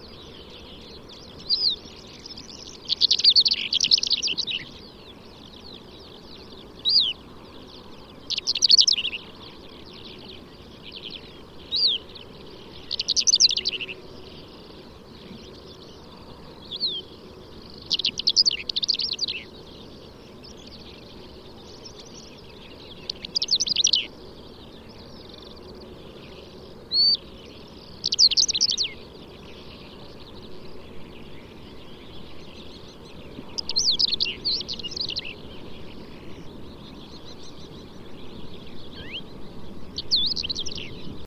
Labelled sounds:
Greater Short-toed Lark (Calandrella brachydactyla)
- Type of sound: song